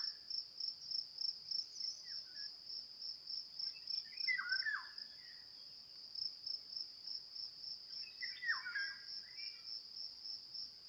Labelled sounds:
Eurasian Golden Oriole (Oriolus oriolus)
- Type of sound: song